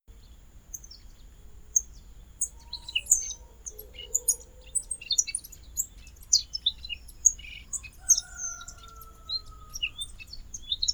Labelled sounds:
White-vented Euphonia (Euphonia minuta)
- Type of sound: song
- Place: Finca Bayano (La Jagua Marsh), Panama
- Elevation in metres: 0
- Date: 2018-01-19 07:47